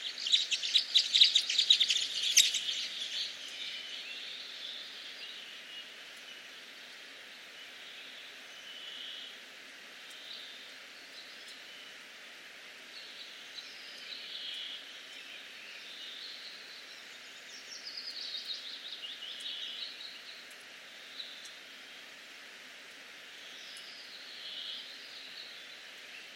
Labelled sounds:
Red Crossbill (Loxia curvirostra)